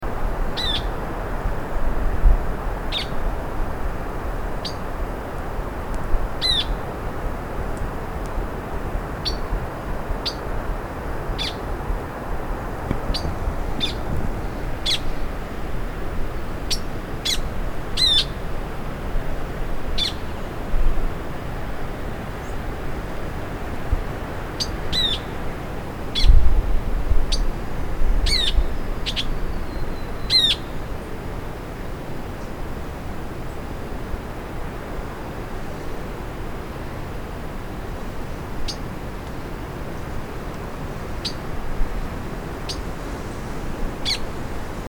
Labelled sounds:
Variable Oriole (Icterus pyrrhopterus)
- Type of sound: call
- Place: Linha Emília, Dois Lajeados, Rio Grande do Sul, Brazil
- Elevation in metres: 200
- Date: 2009-09-18